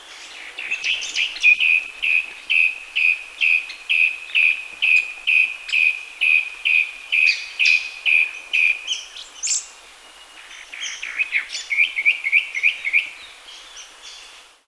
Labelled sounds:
Black-chinned Honeyeater (Melithreptus gularis)
- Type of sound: call, song
- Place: Werakata State Conservation Area (Pelton), New South Wales, Australia
- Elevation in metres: 150
- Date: 2017-05-27 12:00
- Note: Slightly longer two part call